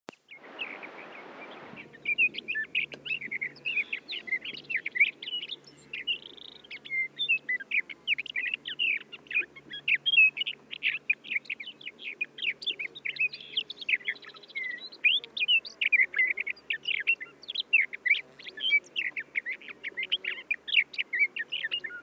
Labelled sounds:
Sage Thrasher (Oreoscoptes montanus)
- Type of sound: song
- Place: ONeil Rd, Elko County, Nevada, United States
- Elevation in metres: 1900
- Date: 2019-06-11 12:44